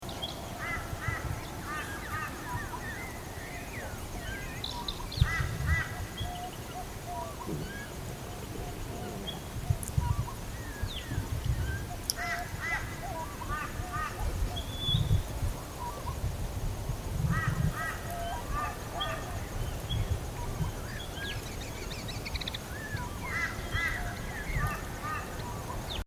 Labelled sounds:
Torresian Crow (Corvus orru)
- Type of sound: flight call
- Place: Gregory, Victoria Daly Region, Northern Territory, Australia
- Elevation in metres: 100
- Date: 2023-08-16 09:00
- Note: Recording was made below the escarpment overlooking the Victoria River, by the Highway